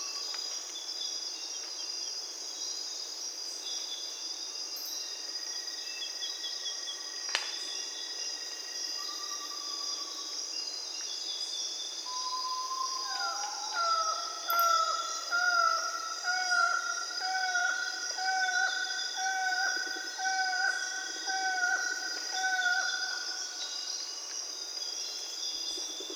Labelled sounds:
Slaty-backed Forest Falcon (Micrastur mirandollei)
- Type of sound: song